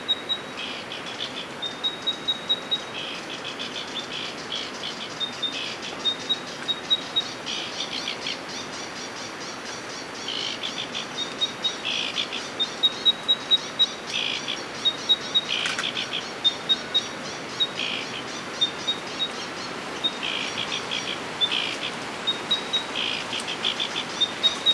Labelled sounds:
Sharpe's Akalat (Sheppardia sharpei)
- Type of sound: alarm call